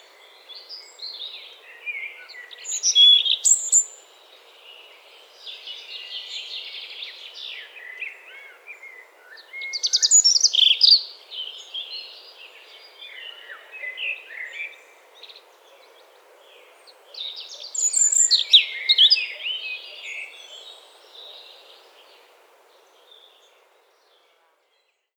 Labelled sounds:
European Robin (Erithacus rubecula)
- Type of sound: song